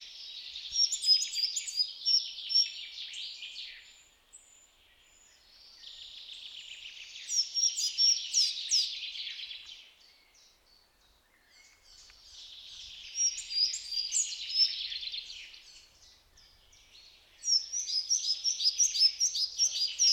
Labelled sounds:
Semicollared Flycatcher (Ficedula semitorquata)
- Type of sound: song
- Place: Babadag Forest, Dobrogea, Romania
- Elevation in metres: 110
- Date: 2010-04-27 10:00
- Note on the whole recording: Singing adult male, supposedly unpaired. First for Romania! Accepted by the national rarities committee